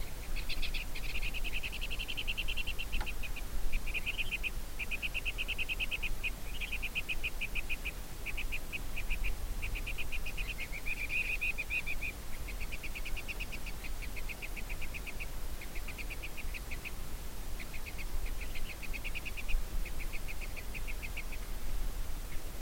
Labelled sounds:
Spike-heeled Lark (Chersomanes albofasciata)
- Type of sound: call
- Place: Tarkastad, Stormberg District, Eastern Cape, South Africa
- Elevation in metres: 1200
- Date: 2017-04-26 10:00